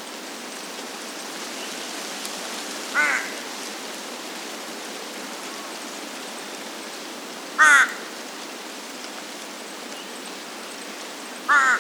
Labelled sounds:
Large-billed Crow (Corvus macrorhynchos)
- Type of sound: call